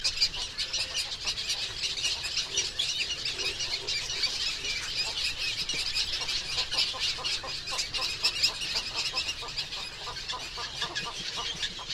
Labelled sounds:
Western Cattle Egret (Bubulcus ibis)
- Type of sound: begging call, song
- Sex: female, male
- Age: juvenile
- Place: Tebanca, Catemaco, Veracruz, Mexico
- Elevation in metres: 340
- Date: 2016-07-24 17:30
- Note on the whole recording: wildtronics mono amplified, DR05, seen, without tripod